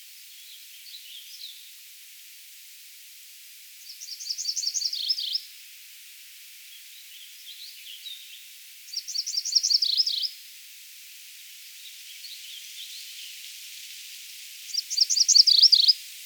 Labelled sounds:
MacGillivray's Warbler (Geothlypis tolmiei)
- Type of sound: song
- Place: Bear Springs, Wasco County, Oregon, United States
- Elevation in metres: 950
- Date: 2020-06-11 12:31